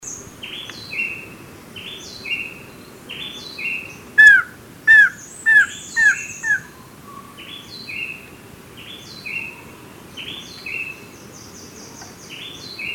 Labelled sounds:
Uniform Antshrike (Thamnophilus unicolor)
- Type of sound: song
- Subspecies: grandior
- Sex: male
- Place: Zamora-Chinchipe: Chinapinza at 1700 m, Ecuador
- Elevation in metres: 1700
- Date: 1990-09-19